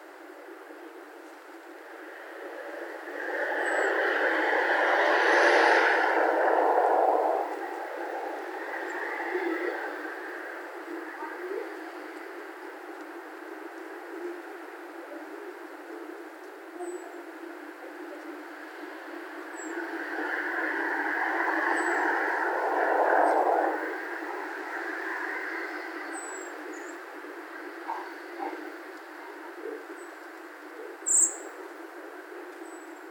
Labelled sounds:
Common Blackbird (Turdus merula)
- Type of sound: call